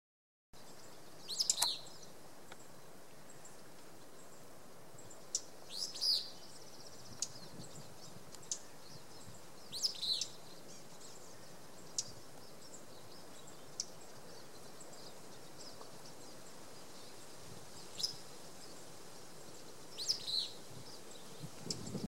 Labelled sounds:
Willow Flycatcher (Empidonax traillii)
- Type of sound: song
- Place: Tongass National Forest (near Yakutat), Yakutat, Alaska, United States
- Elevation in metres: 5
- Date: 2014-07-01 13:00
- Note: Rare bird for this area. Sound recorded to document this species. Mp4 video taken with Panasonic Lumix camera and file then converted to .mp3 sound with Zamar free online conversion. Observations. Immediately recognized song (have heard it in Montana and California). Distinct from the more common Alder flycatchers in area as it is longer and generally two parted. The mnemonic sounds to me like “zip….. zipadedooo”. Field marks: generally, a swarthy Empidonax type, with only a wash of yellow on light lower parts, fairly dark brownish gray upper parts, bill wide, eye ring minimal, throat silvery gray, double wing bars dull white. Drooped wings, and threw back head with a lot of energy when sings. Mostly perched concealed in willow but occasionally rested atop spruce cones. While out of normal range, habitat should be good for the species: extensive clumps of thick Salix sp. willows, creek edge nearby, many insects